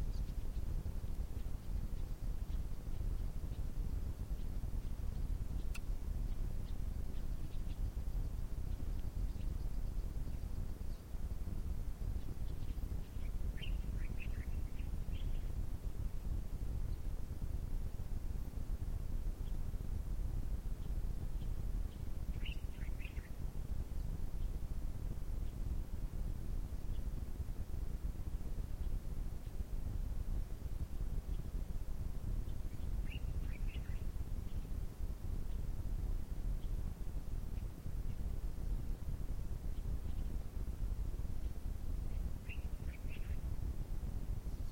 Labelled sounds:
Dark-capped Bulbul (Pycnonotus tricolor)